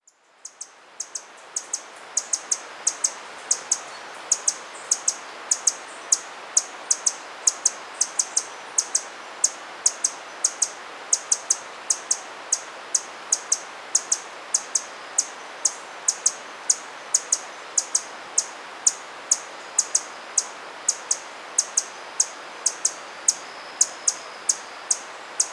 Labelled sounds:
Brown Inca (Coeligena wilsoni)
- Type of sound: call, song
- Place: Reserva Natural río Ñambí, Vereda el Barro, Altaquer, Barbacoas, Nariño., Colombia
- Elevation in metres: 1350
- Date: 2014-01-26 16:50
- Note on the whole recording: A male perched in the understory. Distance: 10 m to mic. ID accurancy: 100%. Habitat: Understory of low montane rain forest. Code: NAMBI _1445. TASCAM DR 100 MKII with Sennheiser ME 66